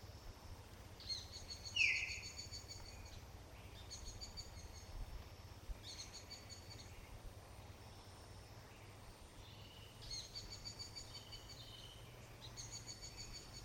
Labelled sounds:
Heart-spotted Woodpecker (Hemicircus canente)